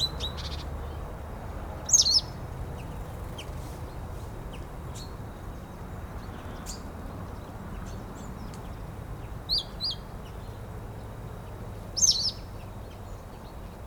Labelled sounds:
White Wagtail (Motacilla alba)
- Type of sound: call